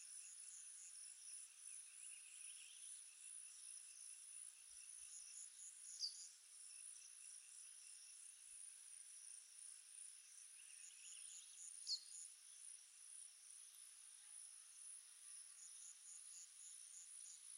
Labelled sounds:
Plain-backed Pipit (Anthus leucophrys)
- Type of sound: call